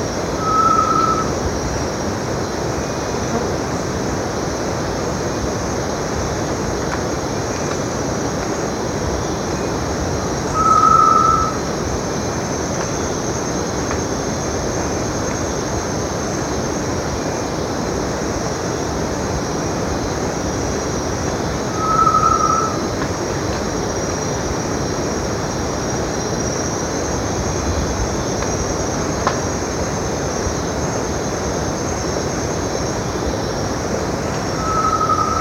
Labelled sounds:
Grey Tinamou (Tinamus tao)
- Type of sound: female song